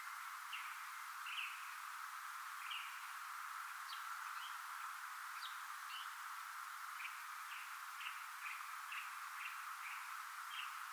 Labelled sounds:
Song Thrush (Turdus philomelos)
- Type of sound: song